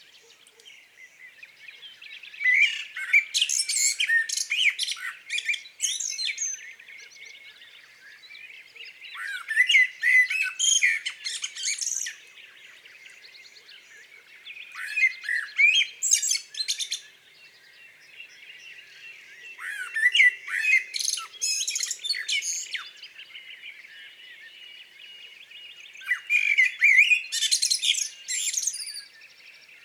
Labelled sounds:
Common Blackbird (Turdus merula)
- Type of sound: song